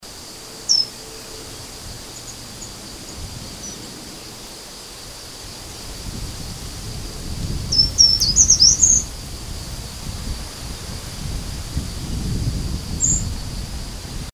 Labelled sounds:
Short-toed Treecreeper (Certhia brachydactyla)
- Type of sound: call, song
- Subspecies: megarhynchos
- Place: Domaine du Rey, Lignairolles, France
- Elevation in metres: 300
- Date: 2011-05-12
- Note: Two birds moving through oaks collecting moss for nesting